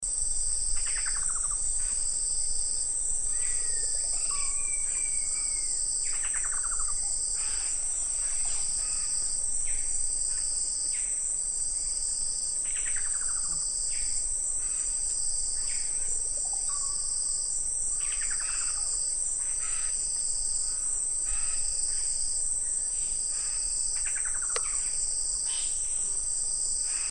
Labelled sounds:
Manu Antbird (Cercomacra manu)
- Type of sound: call
- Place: Manu Learning Center, Madre de Dios, Peru
- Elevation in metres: 500
- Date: 2011-06-22 15:58
- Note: the downward bouncy trill of notes. Given at the guadua bamboo grove